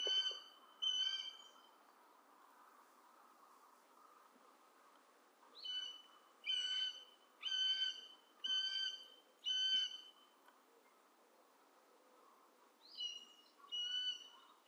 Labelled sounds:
Common Buzzard (Buteo buteo)
- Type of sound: call
- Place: Landkreis Dahme-Spreewald (near Heidesee), Brandenburg, Germany
- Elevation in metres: 40
- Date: 2022-07-29 05:07